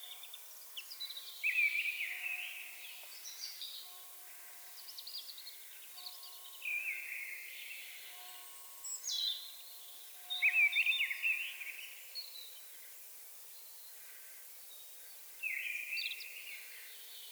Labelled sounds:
Mistle Thrush (Turdus viscivorus)
- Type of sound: song